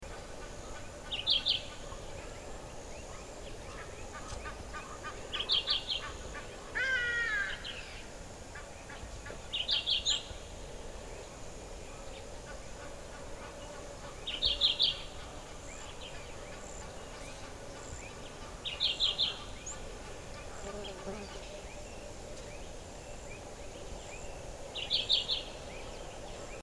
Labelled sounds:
Yellow-throated Bush Sparrow (Gymnoris superciliaris)
- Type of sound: call
- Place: South Luangwa National Park Home, Zambia
- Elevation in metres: 510
- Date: 2006-09-06 09:15